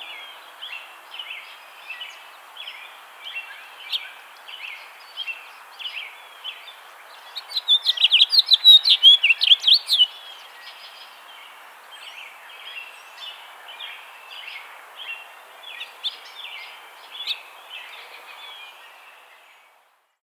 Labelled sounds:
House Finch (Haemorhous mexicanus)
- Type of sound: song